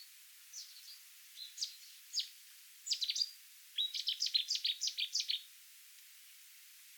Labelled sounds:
Cetti's Warbler (Cettia cetti)
- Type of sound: song
- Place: Etang du Bagnes, Languedoc-Rousillon, France
- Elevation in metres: 0
- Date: 2021-10-05 11:00